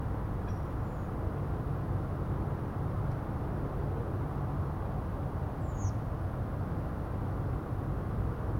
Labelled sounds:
Redwing (Turdus iliacus)
- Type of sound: nocturnal flight call
- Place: Bodegraven, Bodegraven-Reeuwijk, Zuid-Holland, Netherlands
- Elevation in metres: 0
- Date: 2019-10-18 00:30